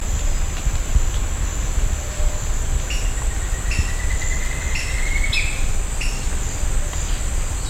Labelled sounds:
Greyish Mourner (Rhytipterna simplex)
- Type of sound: song
- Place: Caño Colorado, Monagas, Venezuela
- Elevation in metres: 0
- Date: 1995-01-14 08:40
- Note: ID certainty 100%. (Archiv. tape 15 side A track 14 seq. A)